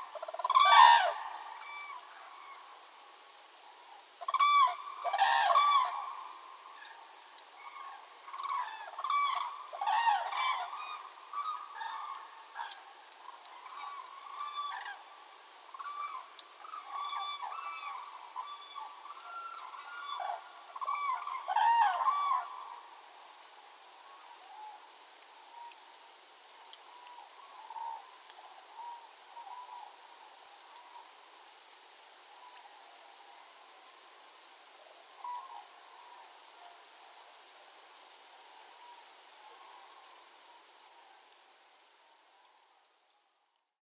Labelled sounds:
Common Crane (Grus grus)
- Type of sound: flight call